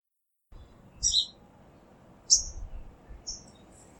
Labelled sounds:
Olive-backed Sunbird (Cinnyris jugularis)
- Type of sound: flight call, song
- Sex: male
- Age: adult
- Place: Singapore
- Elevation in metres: 10
- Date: 2020-05-03 09:30